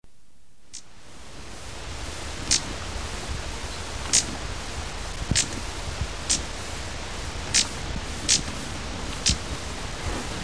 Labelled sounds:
Tourmaline Sunangel (Heliangelus exortis)
- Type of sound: call
- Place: Entre La Romelia y El Planchon (PNN Munchique), Charguayaco, Vereda La Romelia, Mpio El Tambo, Cauca, Colombia
- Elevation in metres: 2300
- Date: 2000-09-27 07:29